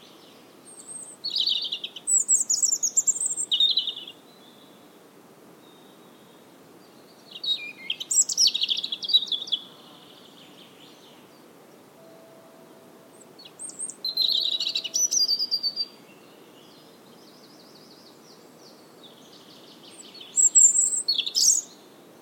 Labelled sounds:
European Robin (Erithacus rubecula)
- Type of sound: song